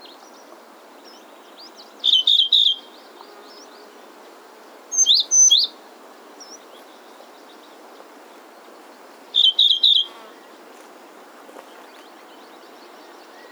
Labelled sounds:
Firethroat (Calliope pectardens)
- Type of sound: song